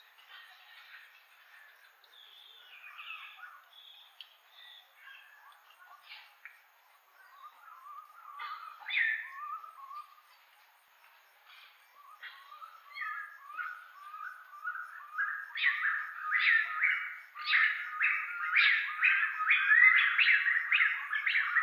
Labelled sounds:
Stone Partridge (Ptilopachus petrosus)
- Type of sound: song